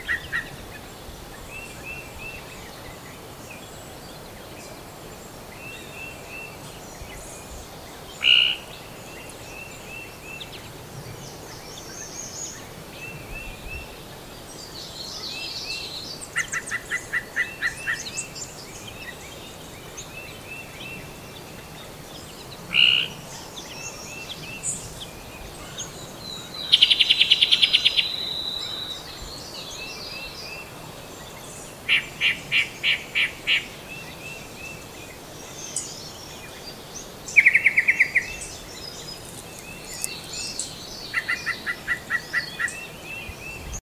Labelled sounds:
Yellow-breasted Chat (Icteria virens)
- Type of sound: song